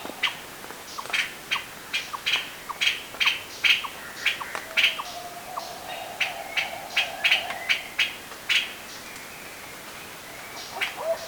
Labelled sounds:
Placid Greenbul (Phyllastrephus placidus)
- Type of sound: call
- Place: Suni camp, Chita Forest, southern Udzungwa Scarp, Tanzania
- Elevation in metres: 1502
- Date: 2019-07-12 07:07